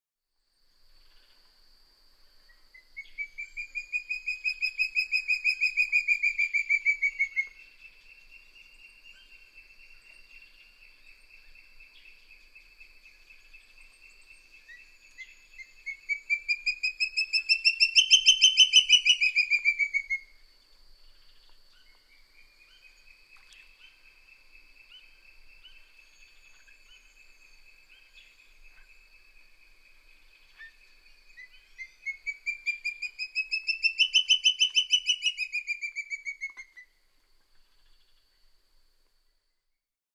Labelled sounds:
Senegal Thick-knee (Burhinus senegalensis)
- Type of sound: call
- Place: Mole National Park, Ghana
- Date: 2022-03-18 11:00